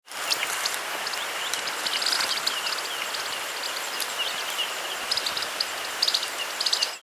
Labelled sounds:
African Firefinch (Lagonosticta rubricata)
- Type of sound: call
- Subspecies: haematocephala
- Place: Kavirondo Escarpment, Kenya
- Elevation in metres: 1400
- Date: 2012-02-17 17:30